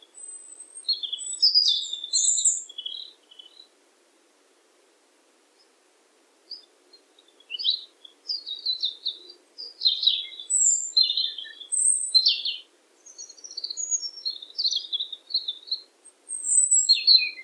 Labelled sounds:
European Robin (Erithacus rubecula)
- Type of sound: song